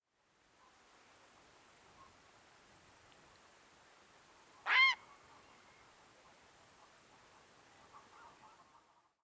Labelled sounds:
Grey Heron (Ardea cinerea)
- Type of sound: call, flight call
- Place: Haeska, Lääne maakond, Estonia
- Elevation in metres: 0
- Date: 2022-08-18 23:30